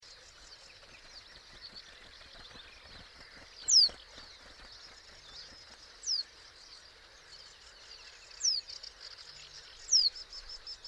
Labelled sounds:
Common Reed Bunting (Emberiza schoeniclus)
- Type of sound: call
- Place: Rumbasgals, Otaņķu pagasts, Nīca Municipality, Latvia
- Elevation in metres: 0
- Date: 2020-06-21 05:00